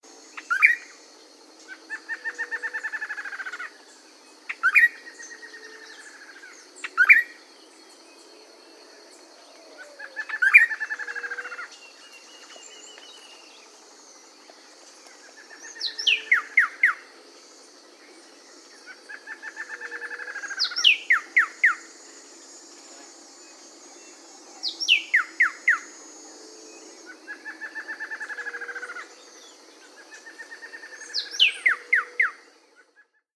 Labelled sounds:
Long-billed Wren (Cantorchilus longirostris)
- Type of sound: call
- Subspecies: longirostris
- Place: Reserva Ecológica de Guapi Açu (REGUA), RJ, Brazil
- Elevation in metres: 30
- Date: 2015-09-17